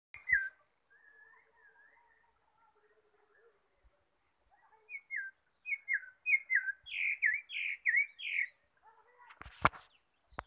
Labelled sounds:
Rüppell's Robin-Chat (Cossypha semirufa)
- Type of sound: song
- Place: kwakilusu, oloitoktok, Kenya
- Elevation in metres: 1400
- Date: 2018-06-03 15:27